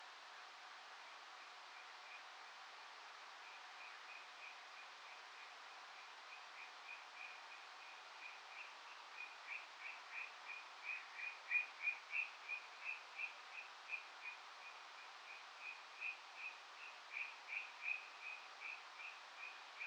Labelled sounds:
Pied Avocet (Recurvirostra avosetta)
- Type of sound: flight call, nocturnal flight call
- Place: Arnhem, Arnhem, Gelderland, Netherlands
- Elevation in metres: 10
- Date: 2019-03-27 23:39